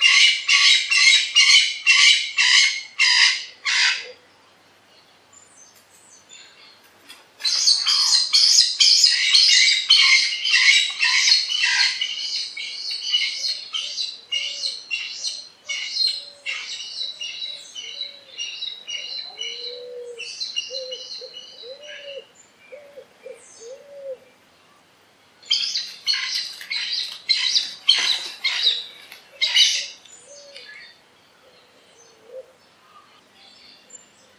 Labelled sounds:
Chestnut-eared Aracari (Pteroglossus castanotis)